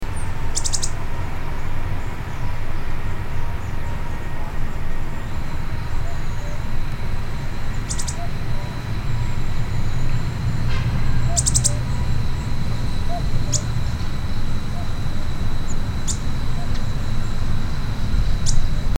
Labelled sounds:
Mrs. Gould's Sunbird (Aethopyga gouldiae)
- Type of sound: call
- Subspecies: dabryii
- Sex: male
- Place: Hills southwest of Lijiang (site 1) Yunnan, China
- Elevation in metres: 2300
- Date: 2012-06-14 10:15
- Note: Pair of birds in pine forest - male giving all the calls. Subspecies based on range